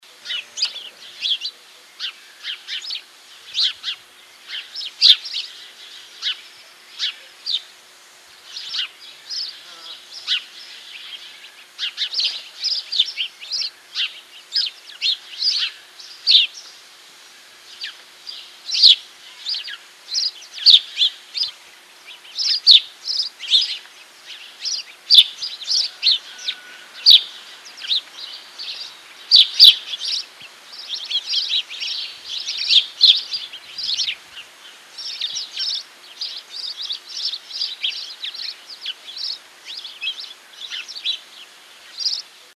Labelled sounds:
House Sparrow (Passer domesticus)
- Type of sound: call
- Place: Fazenda Recanto, Chã Preta, Alagoas, Brazil
- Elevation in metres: 380
- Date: 2004-03-21 7:30
- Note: DCB 470-11